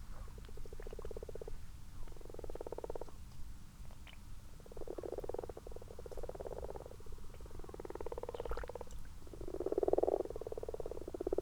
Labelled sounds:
Common Frog (Rana temporaria)
- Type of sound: advertisement call